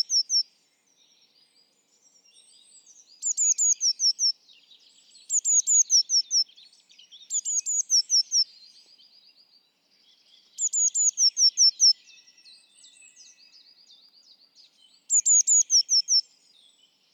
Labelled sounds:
Eurasian Blue Tit (Cyanistes caeruleus)
- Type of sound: song